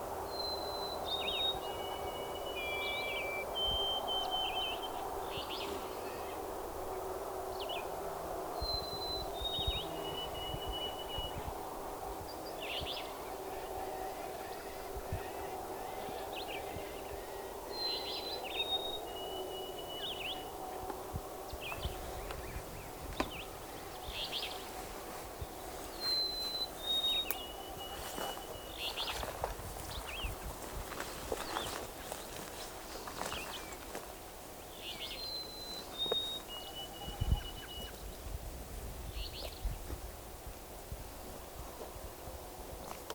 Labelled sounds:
White-throated Sparrow (Zonotrichia albicollis)
- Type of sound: song